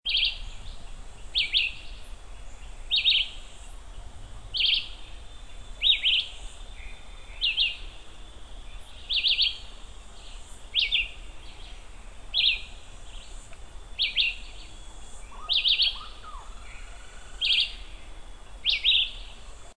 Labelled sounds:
Chivi Vireo (Vireo chivi)
- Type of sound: song
- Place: Parque Estadual Intervales, SP, Brazil
- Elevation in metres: 800